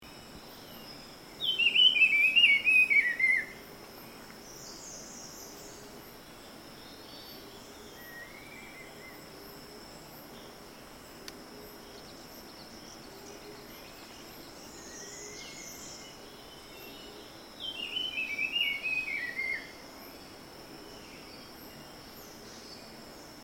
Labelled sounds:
Flame-templed Babbler (Dasycrotapha speciosa)
- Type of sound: song
- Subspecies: speciosa
- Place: Philippines Negros; Mt. Canlaon, Philippines
- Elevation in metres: 900
- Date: 2010-04-30